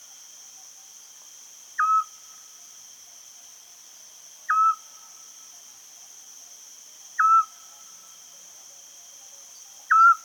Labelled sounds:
Eurasian Scops Owl (Otus scops)
- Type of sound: song